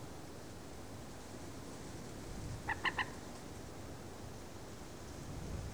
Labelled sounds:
Common Moorhen (Gallinula chloropus)
- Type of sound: call, flight call, nocturnal flight call
- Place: Arrondissement de la Rochelle (near Saint-Xandre), Charente-Maritime, Nouvelle-Aquitaine, France
- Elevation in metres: 20
- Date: 2023-12-02 01:00